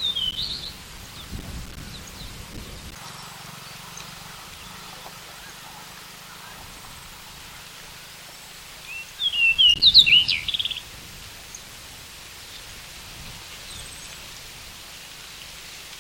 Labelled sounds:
Pied Bush Chat (Saxicola caprata)
- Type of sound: song